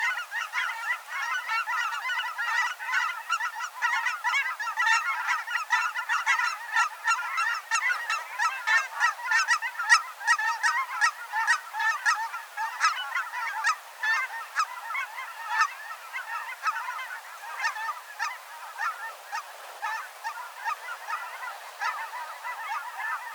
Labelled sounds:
Cackling Goose (Branta hutchinsii)
- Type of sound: call
- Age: adult
- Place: NW Rentenaar Rd, Sauvie Island, Columbia County, Oregon, United States
- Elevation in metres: 0
- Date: 2021-04-10 10:41